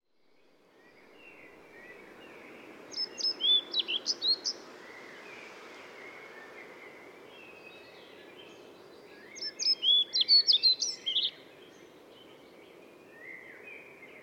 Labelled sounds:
European Pied Flycatcher (Ficedula hypoleuca)
- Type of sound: song
- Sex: male
- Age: adult
- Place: Pumphusängen, Ågesta, Sweden
- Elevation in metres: 30
- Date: 2022-05-13 19:30